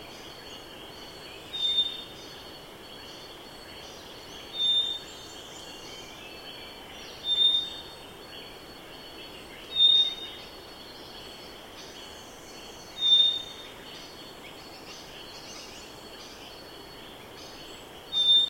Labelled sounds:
White-vented Whistler (Pachycephala homeyeri)
- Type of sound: call